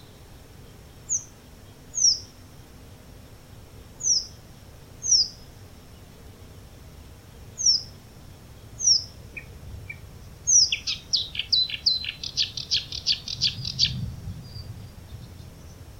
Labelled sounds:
Marsh Warbler (Acrocephalus palustris)
- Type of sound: song